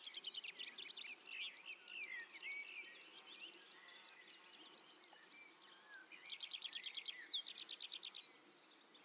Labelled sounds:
Tree Pipit (Anthus trivialis)
- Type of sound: song
- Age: adult
- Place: Arrondissement de Saint-Claude (near Longchaumois), Jura, Bourgogne-Franche-Comté, France
- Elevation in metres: 900
- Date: 2022-06-01 18:00